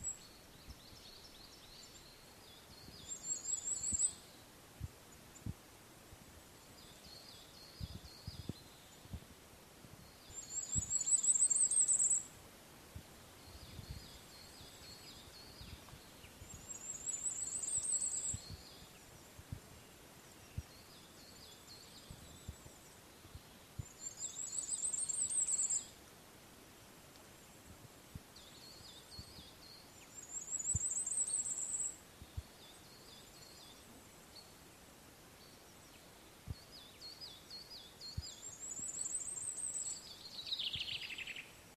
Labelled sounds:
Common Firecrest (Regulus ignicapilla)